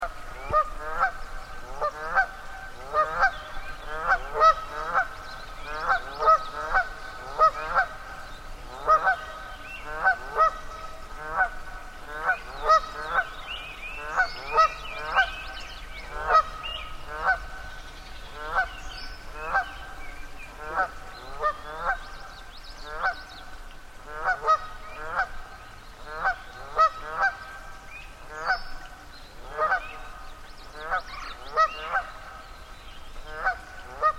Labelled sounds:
Canada Goose (Branta canadensis)
- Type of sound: call
- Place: Trail Wood Sanctuary, Hampton, Windham County, Connecticut, United States
- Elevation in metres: 160
- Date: 2014-05-29 19:30
- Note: Pair had just landed at small beaver pond, about 80m distant. 60 degrees F, cloudy evening